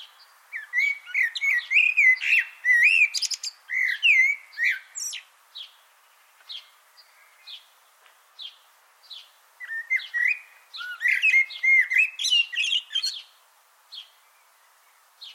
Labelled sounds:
Common Blackbird (Turdus merula)
- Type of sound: song